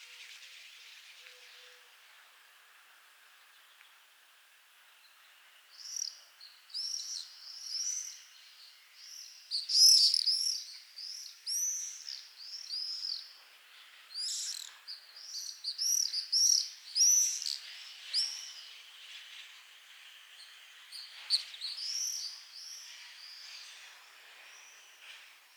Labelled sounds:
Common Swift (Apus apus)
- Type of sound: flight call